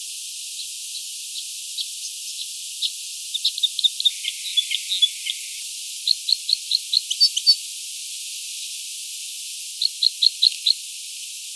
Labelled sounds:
Red Crossbill (Loxia curvirostra)
- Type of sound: song
- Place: Arette, Pyrénées-Atlantiques, Aquitaine, France
- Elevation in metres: 1800
- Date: 2015-01-06 13:00